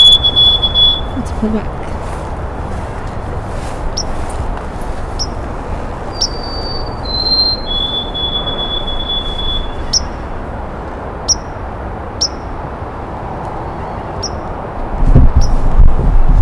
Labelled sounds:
White-throated Sparrow (Zonotrichia albicollis)
- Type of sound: song